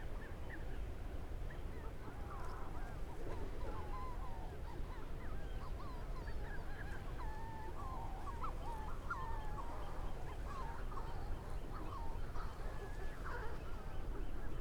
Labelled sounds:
Manx Shearwater (Puffinus puffinus)